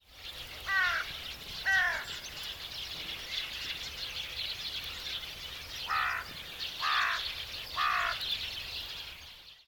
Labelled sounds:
Carrion Crow (Corvus corone)
- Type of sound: call
- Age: adult
- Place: La Moraña (near San Esteban de Zapardiel), Ávila, Castilla y León, Spain
- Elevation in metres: 750
- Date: 2021-01-16 14:00
- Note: Bird perched in a pine forest "island". Nearby, a group of Passer montanus can be heard